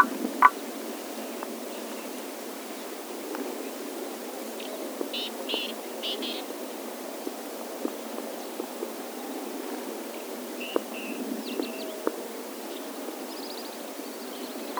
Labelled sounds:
Black Francolin (Francolinus francolinus)
- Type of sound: song